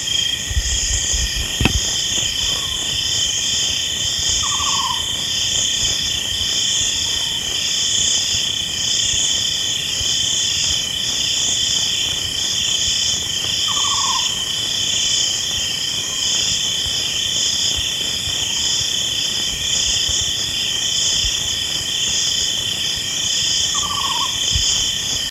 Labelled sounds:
African Scops Owl (Otus senegalensis)
- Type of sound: song